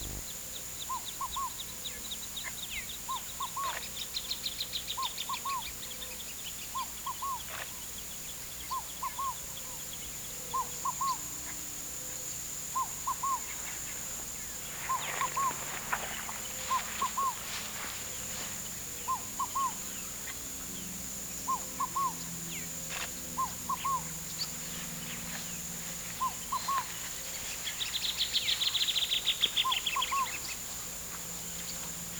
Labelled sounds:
Scaled Dove (Columbina squammata)
- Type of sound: song
- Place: Caño Orosi, Finca Candalayes, Vereda Candalayes, Trinidad, Casanare, Colombia
- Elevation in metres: 180
- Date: 2012-07-15 08:00
- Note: Sabana.Reference:OHMJPLLPB0016